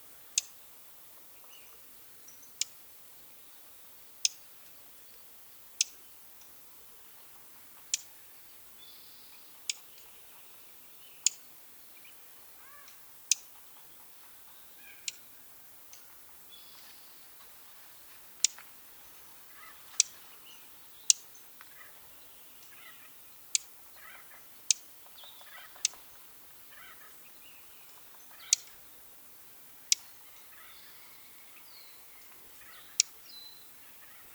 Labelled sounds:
Dark-eyed Junco (Junco hyemalis)
- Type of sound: call